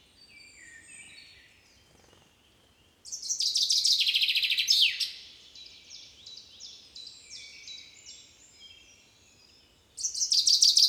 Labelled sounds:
Common Chaffinch (Fringilla coelebs)
- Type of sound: song